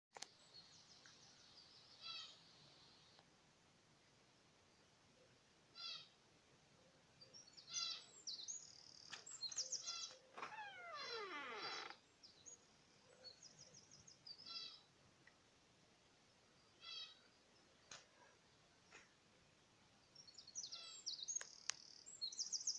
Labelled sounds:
Eurasian Wren (Troglodytes troglodytes)
- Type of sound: imitation Taeniopygia guttata, song
- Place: Saint-Quay-Portrieux, Côtes-d'Armor, Bretagne, France
- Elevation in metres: 40
- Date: 2016-05-16 10:00